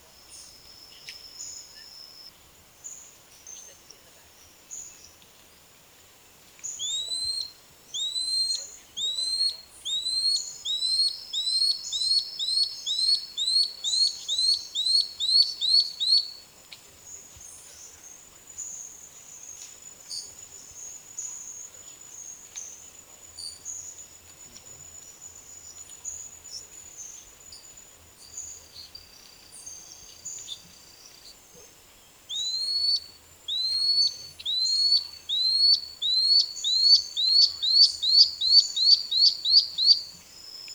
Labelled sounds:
Lanceolated Monklet (Micromonacha lanceolata)
- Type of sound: song